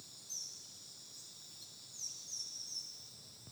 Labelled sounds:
Blue-backed Tanager (Cyanicterus cyanicterus)
- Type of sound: song
- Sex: male
- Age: adult
- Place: Dagobert, French Guiana
- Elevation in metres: 200
- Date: 2023-06-15 16:30